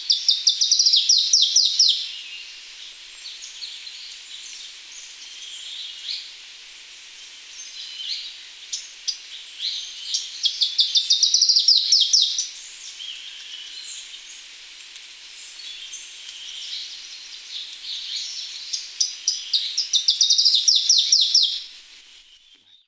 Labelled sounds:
Black-crested Warbler (Myiothlypis nigrocristata)
- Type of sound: song